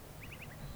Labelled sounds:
Upland Sandpiper (Bartramia longicauda)
- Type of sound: song
- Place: Gorchs, Monte, Provincia de Buenos Aires, Argentina
- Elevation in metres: 20
- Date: 2021-02-07 09:00